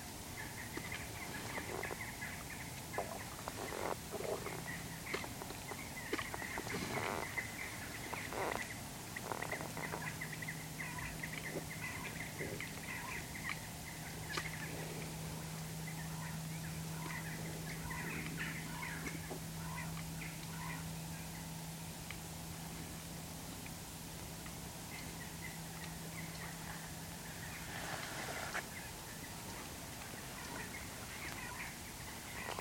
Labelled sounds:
Common Quail (Coturnix coturnix)
- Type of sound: song